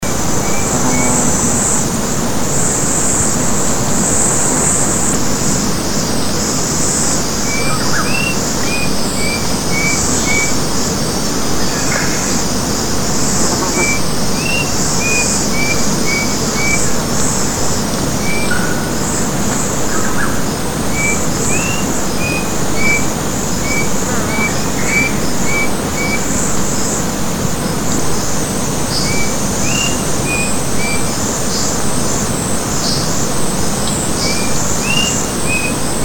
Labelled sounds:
Sumba Flycatcher (Ficedula harterti)
- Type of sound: song
- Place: Lewa, Sumba, Indonesia
- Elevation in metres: 300
- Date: 1998-10-27